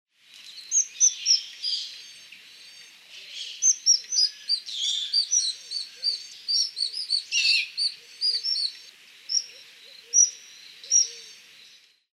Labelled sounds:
Rufous Chatterer (Argya rubiginosa)
- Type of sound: call
- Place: Simbo resort, Lake Langano, Ethiopia
- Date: 2015-12-08 17:00